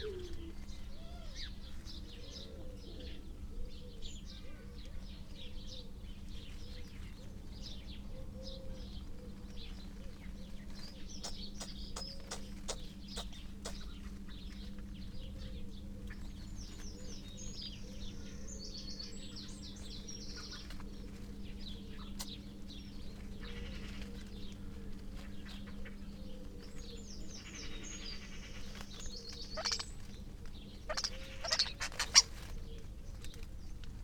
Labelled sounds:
Common Starling (Sturnus vulgaris)